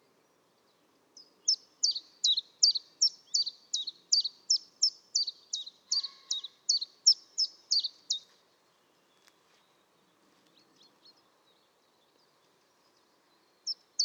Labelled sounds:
Common Chiffchaff (Phylloscopus collybita)
- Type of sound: song
- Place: Moisson, Yvelines, Île-de-France, France
- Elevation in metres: 30
- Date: 2020-03-14 07:30